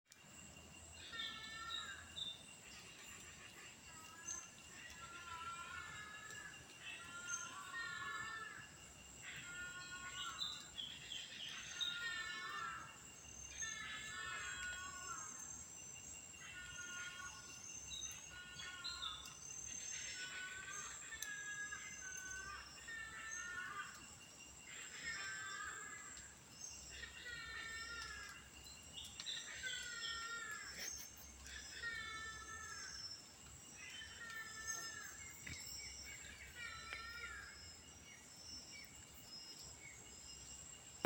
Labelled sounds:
Black-casqued Hornbill (Ceratogymna atrata)
- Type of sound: song
- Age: adult
- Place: Kakum National Park (near Odumase Abrafo), Twifo Hemang Lower Denkyira, Central Region, Ghana
- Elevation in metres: 150
- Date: 2022-09-19 17:00